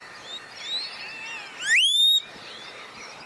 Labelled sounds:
Great-tailed Grackle (Quiscalus mexicanus)
- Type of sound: song
- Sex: male
- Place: Ciudad del Saber, Panama
- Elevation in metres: 30
- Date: 2015-03-24 06:00